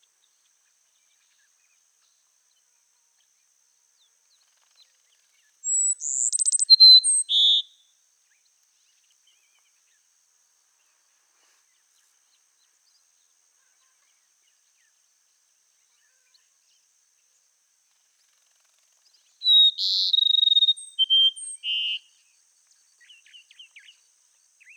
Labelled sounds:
Cassin's Sparrow (Peucaea cassinii)
- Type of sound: song